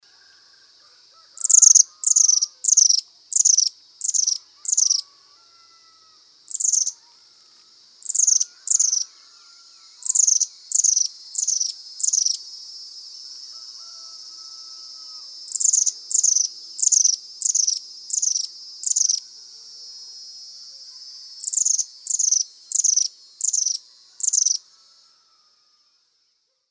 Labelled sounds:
Sapphire-spangled Emerald (Chionomesa lactea)
- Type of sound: song
- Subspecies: lactea
- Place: Tiradentes, MG, Brazil
- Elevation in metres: 900
- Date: 2001-03-16 05:37
- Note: Trail up Serra de S‹o JosŽ. Secondary scrub. Single bird singing from twigs overhanging gully formed by trail. Moving from perch to perch